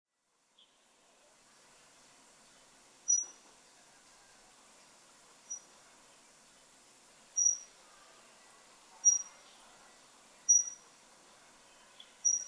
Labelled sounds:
Pale-legged Leaf Warbler (Phylloscopus tenellipes)
- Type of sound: call
- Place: Tianlin Community, Shanghai, China
- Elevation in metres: 10
- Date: 2022-05-16 12:00